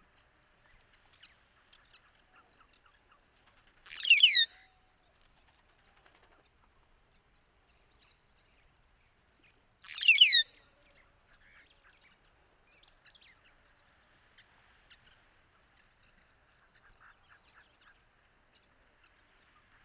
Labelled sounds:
White-headed Buffalo Weaver (Dinemellia dinemelli)